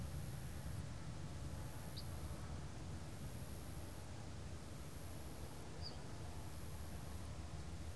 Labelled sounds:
Ortolan Bunting (Emberiza hortulana)
- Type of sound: nocturnal flight call
- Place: Arrondissement de la Rochelle (near Saint-Xandre), Charente-Maritime, Nouvelle-Aquitaine, France
- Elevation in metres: 20
- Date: 2023-09-11 03:59